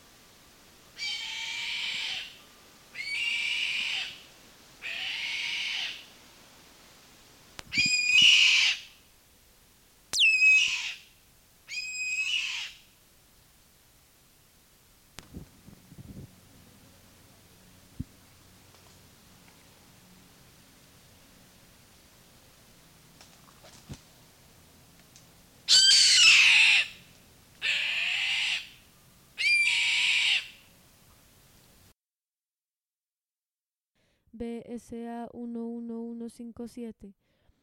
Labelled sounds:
Yellow-headed Caracara (Milvago chimachima)